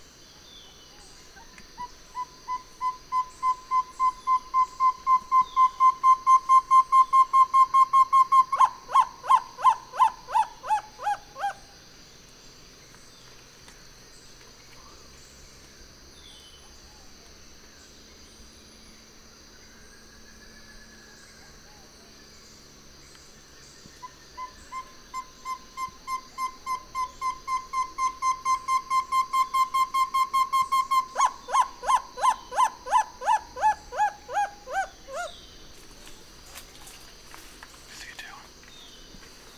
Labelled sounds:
Short-tailed Antthrush (Chamaeza campanisona)
- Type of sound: song